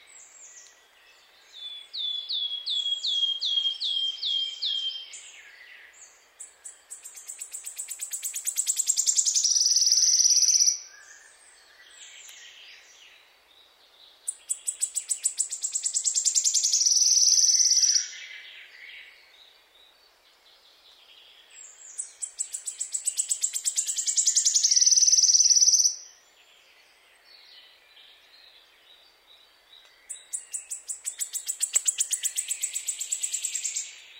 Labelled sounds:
Wood Warbler (Phylloscopus sibilatrix)
- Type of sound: song